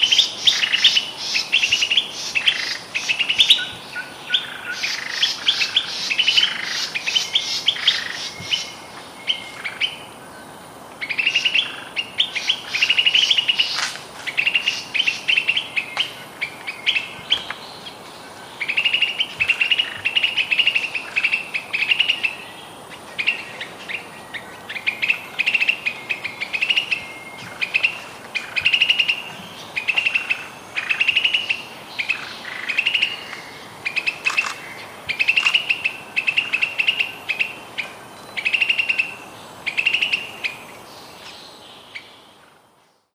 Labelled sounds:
Cream-vented Bulbul (Pycnonotus simplex)
- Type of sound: alarm call
- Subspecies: simplex
- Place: Bukit Timah Nature Reserve, Singapore
- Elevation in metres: 70
- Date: 2018-05-08 07:00